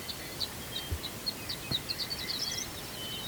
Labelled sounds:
Horned Lark (Eremophila alpestris)
- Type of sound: song
- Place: Cone Mtn BBS, Las Animas County, Colorado, United States
- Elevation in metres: 1700
- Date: 2018-06-21 05:10